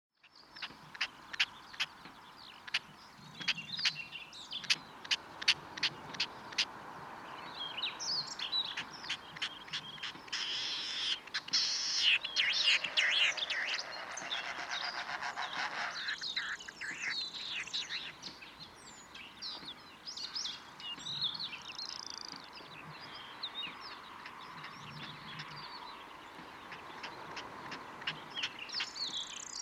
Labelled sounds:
Latham's Snipe (Gallinago hardwickii)
- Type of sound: song
- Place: Kiritappu area, Hokkaido, Japan
- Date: 2015-06-03 6:00